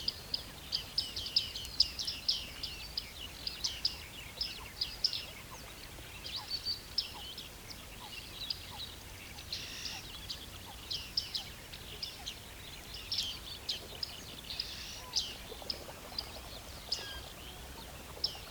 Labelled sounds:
Bearded Reedling (Panurus biarmicus)